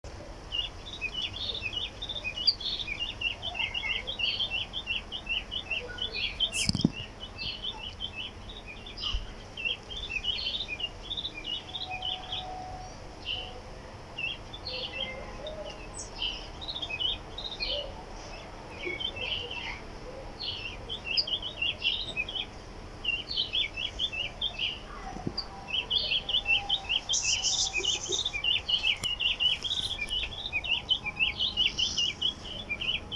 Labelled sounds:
Senegal Eremomela (Eremomela pusilla)
- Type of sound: song
- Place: Gwarinpa Estate, Abuja, Federal Capital Territory, Nigeria
- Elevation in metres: 460
- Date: 2020-12-17 17:30